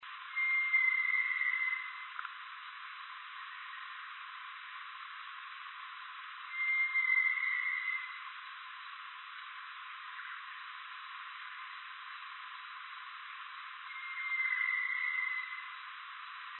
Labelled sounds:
Little Tinamou (Crypturellus soui)
- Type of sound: song
- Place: Mata do Matão, Fazenda Pindoba, Campo Alegre, Alagoas., Brazil
- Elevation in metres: 160
- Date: 2008-03-29 17:30